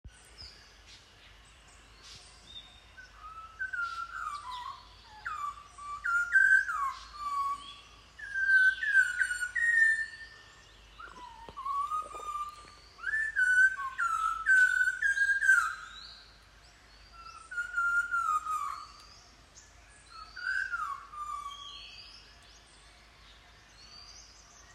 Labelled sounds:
Malabar Whistling Thrush (Myophonus horsfieldii)
- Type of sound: song
- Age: adult
- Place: Coimbatore (near Valparai), Tamil Nadu, India
- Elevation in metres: 1200
- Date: 2022-11-28 17:00